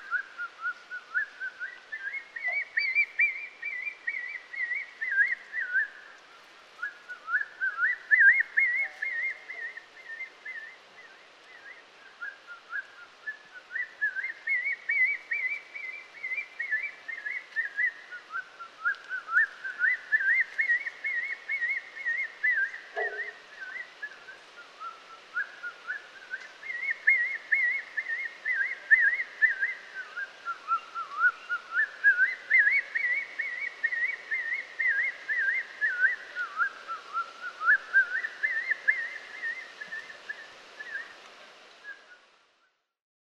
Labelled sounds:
Crowned Eagle (Stephanoaetus coronatus)
- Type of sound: song